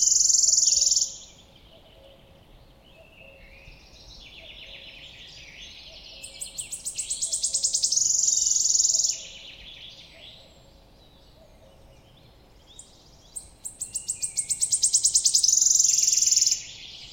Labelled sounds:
Wood Warbler (Phylloscopus sibilatrix)
- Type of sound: song